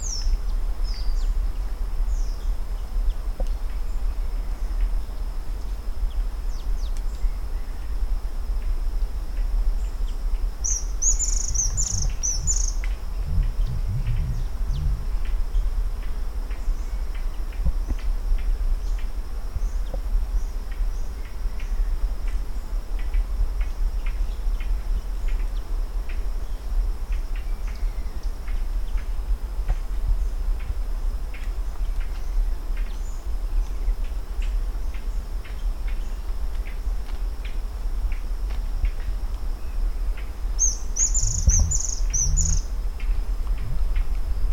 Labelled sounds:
Black-capped Tyrannulet (Phyllomyias nigrocapillus)
- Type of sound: song